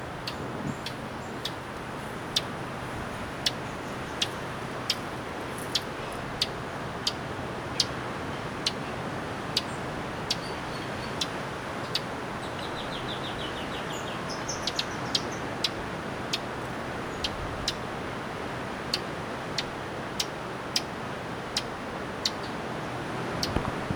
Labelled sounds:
Seychelles Fody (Foudia sechellarum)
- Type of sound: call, song
- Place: Cousin Island Special Reserve, Seychelles
- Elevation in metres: 20
- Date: 2022-03-08 17:30